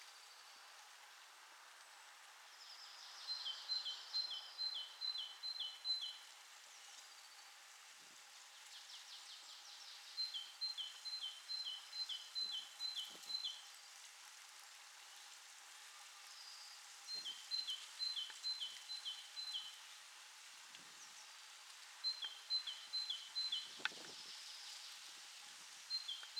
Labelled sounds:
Great Tit (Parus major)
- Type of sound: song
- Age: adult
- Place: Forest NW Eckenhagen, Germany
- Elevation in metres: 340
- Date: 2023-03-01 14:09